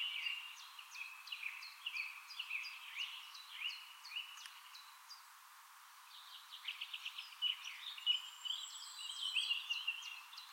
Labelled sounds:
Eurasian Blackcap (Sylvia atricapilla)
- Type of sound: song